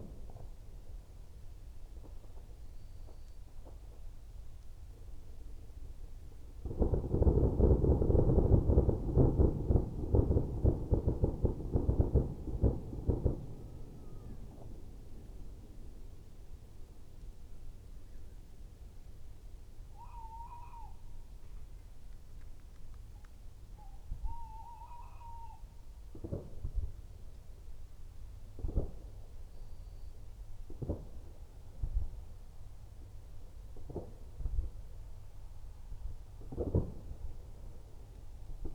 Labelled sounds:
Tawny Owl (Strix aluco)
- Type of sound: call